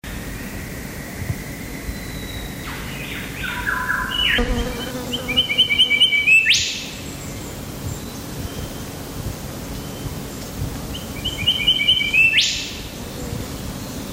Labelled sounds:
Australian Golden Whistler (Pachycephala pectoralis)
- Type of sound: song
- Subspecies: pectoralis
- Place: Wollemi National Park (near Nullo Mountain), New South Wales, Australia
- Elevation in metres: 650
- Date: 1988-10-22 08:30